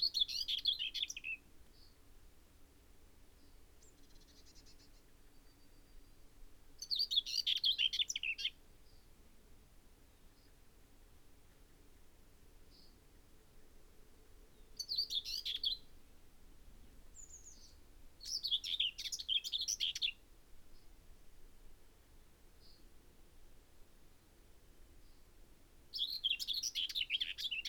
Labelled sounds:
Common Whitethroat (Curruca communis)
- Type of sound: song